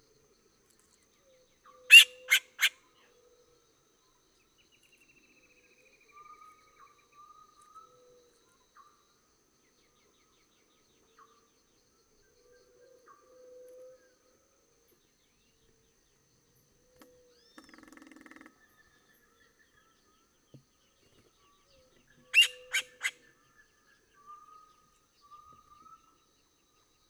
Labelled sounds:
Pale-crested Woodpecker (Celeus lugubris)
- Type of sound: call
- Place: Estancia Capinzal, Bolivia
- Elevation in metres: 140
- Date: 2023-08-26 18:16